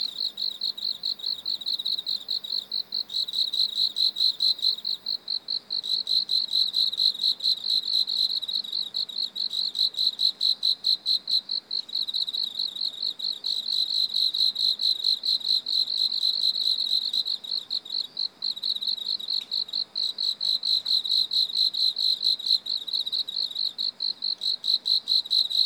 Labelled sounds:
Japanese burrowing cricket (Velarifictorus micado)
- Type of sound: calling song